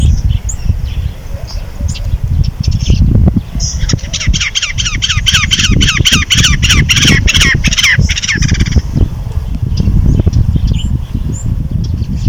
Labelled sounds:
Great Spotted Cuckoo (Clamator glandarius)
- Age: adult
- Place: University Campus, Maiduguri, Borno, Nigeria
- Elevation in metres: 340
- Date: 2020-09-19 14:00